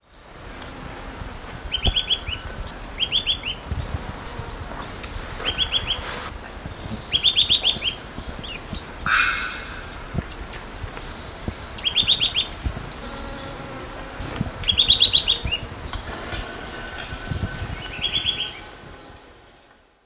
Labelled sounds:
Orange-bellied Manakin (Lepidothrix suavissima)
- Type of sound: song
- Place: La Escalera, Bolívar, Venezuela
- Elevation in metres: 1400
- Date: 2013-05-02 00:00